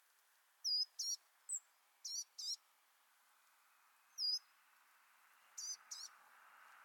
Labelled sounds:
Coal Tit (Periparus ater)
- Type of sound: call, flight call
- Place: Cerdanya (near Masella), Girona, Catalunya, Spain
- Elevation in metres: 1800
- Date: 2021-12-30 16:30